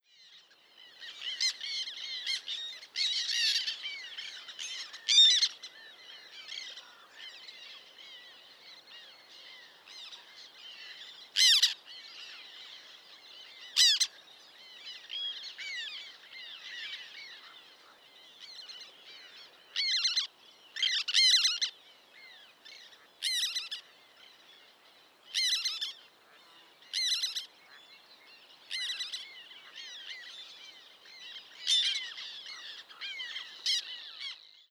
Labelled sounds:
Black Tern (Chlidonias niger)
- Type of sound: call, flight call
- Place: Aardlapalu, Kastre Rural Municipality, Tartu maakond, Estonia
- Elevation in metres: 30
- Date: 2021-07-11 06:00
- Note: Kreea-kik calls. HPF